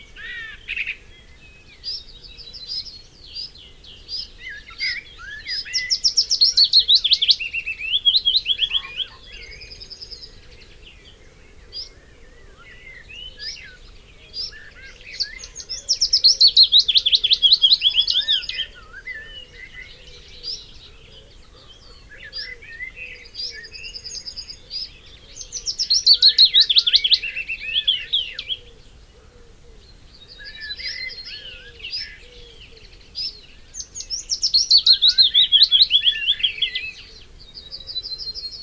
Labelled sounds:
Willow Warbler (Phylloscopus trochilus)